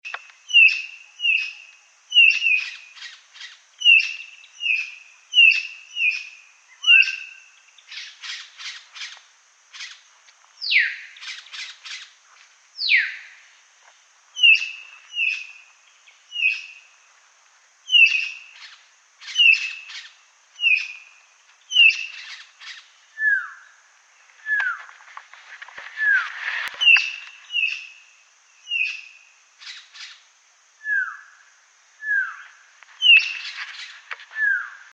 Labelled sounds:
Van Dam's Vanga (Xenopirostris damii)
- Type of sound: call
- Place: Ampijoroa Station, Ankarafonsika NP, Mahajanga Prov., Madagascar
- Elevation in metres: 166
- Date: 2010-11-22 7:15